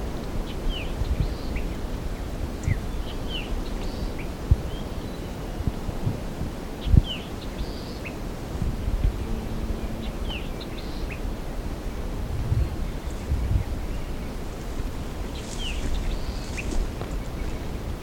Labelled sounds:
White-eyed Vireo (Vireo griseus)
- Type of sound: song